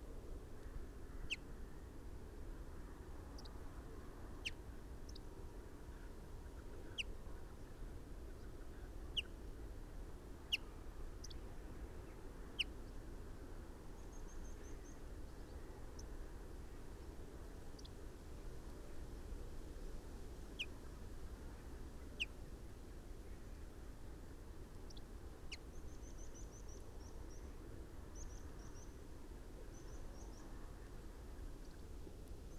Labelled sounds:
Common Chaffinch (Fringilla coelebs)
- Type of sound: call